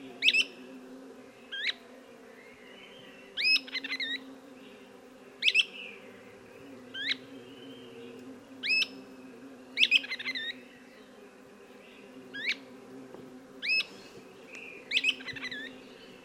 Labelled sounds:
Nutting's Flycatcher (Myiarchus nuttingi)
- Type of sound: dawn song